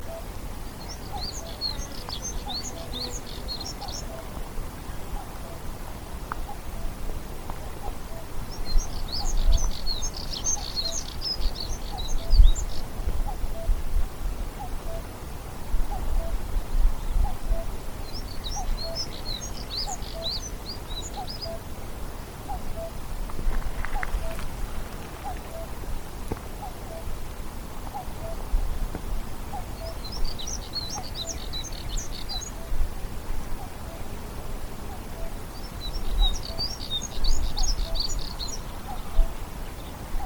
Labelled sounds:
Moussier's Redstart (Phoenicurus moussieri)
- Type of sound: song
- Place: Atlas mountains near Agadir, Morocco
- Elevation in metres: 1000
- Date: 2011-03-26